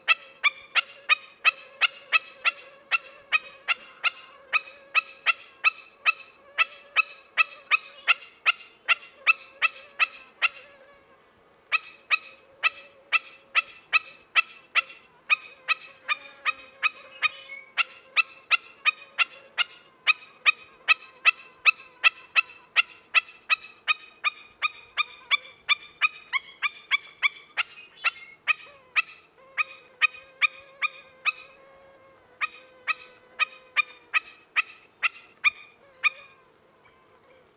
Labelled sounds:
Black-necked Stilt (Himantopus mexicanus)
- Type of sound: call